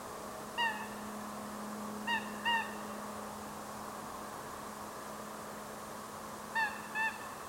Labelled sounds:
Eurasian Coot (Fulica atra)
- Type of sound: flight call
- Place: Maarn, Utrechtse Heuvelrug, Utrecht, Netherlands
- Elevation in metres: 10
- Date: 2018-03-24 02:00